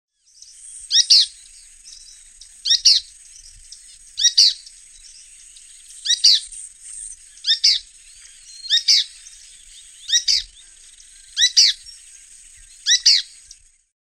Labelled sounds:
Pale-breasted Spinetail (Synallaxis albescens)
- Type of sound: song
- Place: Boca de Macareo, Delta Amac, Venezuela
- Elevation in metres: 20
- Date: 1994-10-19 07:45
- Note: ID certainty 100%. (Archiv. tape 13 side A track 7 seq. A)